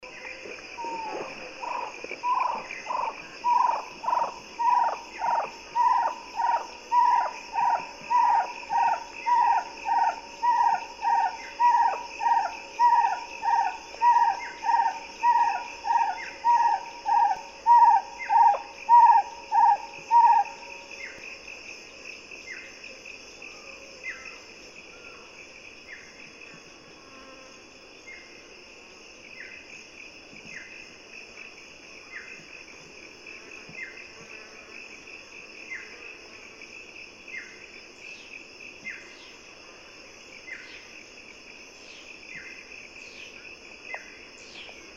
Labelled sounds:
African Barred Owlet (Glaucidium capense)
- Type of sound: song
- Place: Mkushi, Mkushi, Central Province, Zambia
- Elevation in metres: 1300
- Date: 2021-12-16